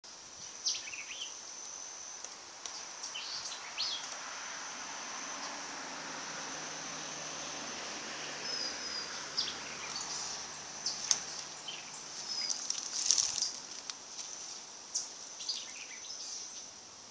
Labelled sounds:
White-eyed Vireo (Vireo griseus)
- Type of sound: song
- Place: Parque Arqueológico Ruinas de Copán, Copán Ruinas, Copán, Honduras
- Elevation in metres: 600
- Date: 2014-12-29 12:30